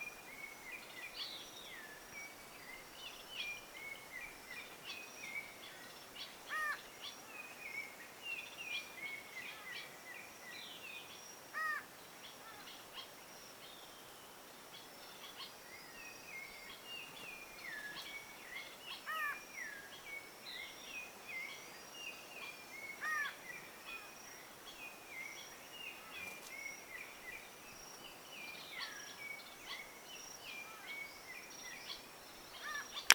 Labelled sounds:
Variable Antshrike (Thamnophilus caerulescens)
- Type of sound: call